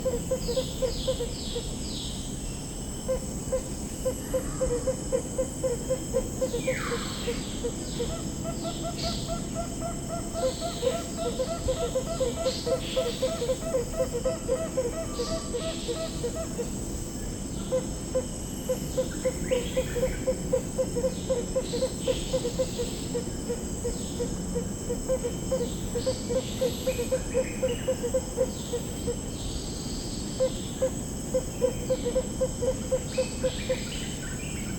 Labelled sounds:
Red-crowned Barbet (Psilopogon rafflesii)
- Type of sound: song
- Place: Singapore
- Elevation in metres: 50
- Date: 2021-05-26 07:57